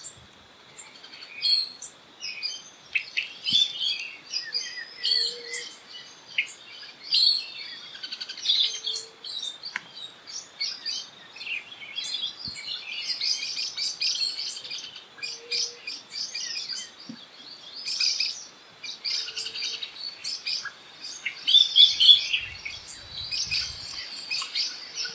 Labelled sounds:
Blacksmith Thrush (Turdus subalaris)
- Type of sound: song